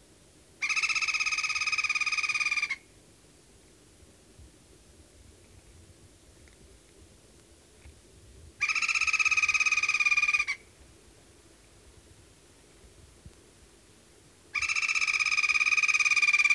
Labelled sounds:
Andean Flicker (Colaptes rupicola)